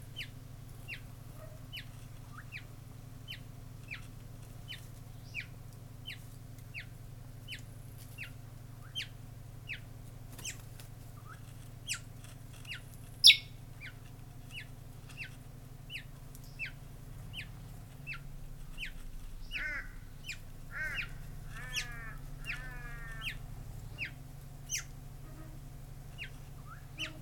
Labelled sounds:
White-gaped Honeyeater (Stomiopera unicolor)
- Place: Broome Bird Observatory, Western Australia, Australia
- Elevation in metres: 20
- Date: 2022-04-19 06:00